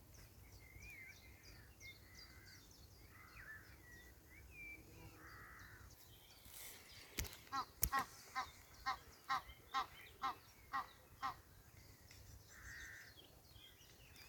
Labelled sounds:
Egyptian Goose (Alopochen aegyptiaca)